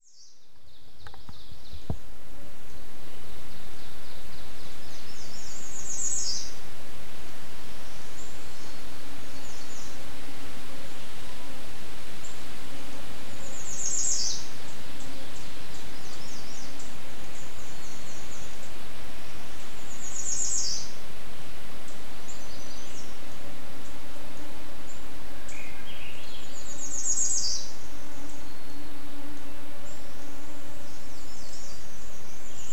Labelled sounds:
American Redstart (Setophaga ruticilla)
- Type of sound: song
- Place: New Harmony Woodlot, Canada
- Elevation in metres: 70
- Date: 2020-07-05 09:18